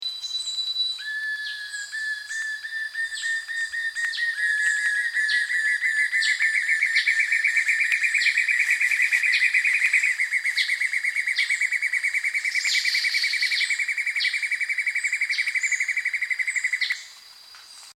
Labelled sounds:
Black-and-yellow Broadbill (Eurylaimus ochromalus)
- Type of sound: song
- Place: Ban Bang Thieo, Khao Nor Chuchi, Krabi, Thailand
- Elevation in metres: 80
- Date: 2002-04-11